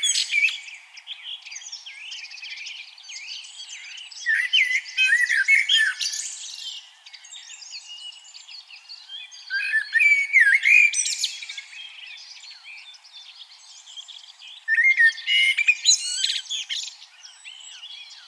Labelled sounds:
Common Blackbird (Turdus merula)
- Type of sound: song